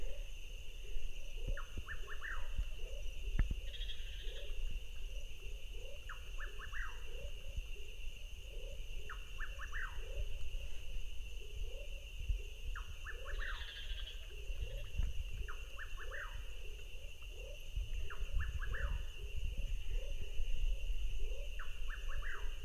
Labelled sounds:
Rufous Nightjar (Antrostomus rufus)
- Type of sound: song
- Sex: male
- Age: adult
- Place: Canaã dos Carajás, State of Pará, Brazil
- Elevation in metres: 750
- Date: 2023-09-21 19:56